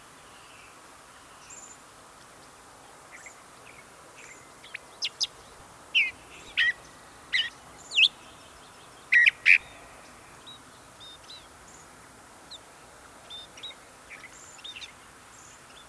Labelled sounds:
California Thrasher (Toxostoma redivivum)
- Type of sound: song